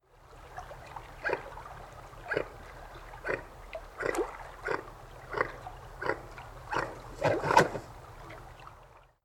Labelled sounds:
Mute Swan (Cygnus olor)
- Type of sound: call
- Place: Lövöbådan, Västerbottens län, Sweden
- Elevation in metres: 0
- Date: 2020-04-22 06:00